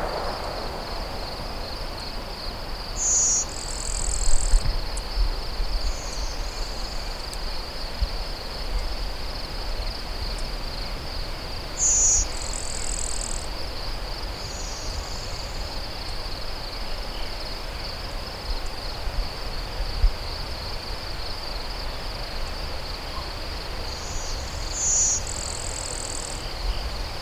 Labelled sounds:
Blue-winged Warbler (Vermivora cyanoptera)